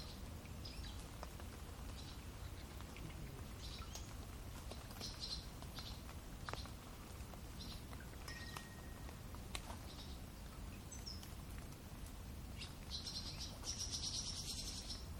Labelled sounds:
Barn Swallow (Hirundo rustica)